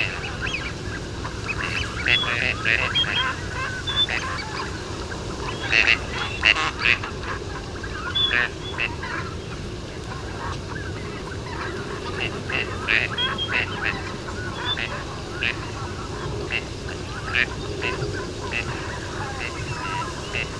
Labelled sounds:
Gadwall (Mareca strepera)
- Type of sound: call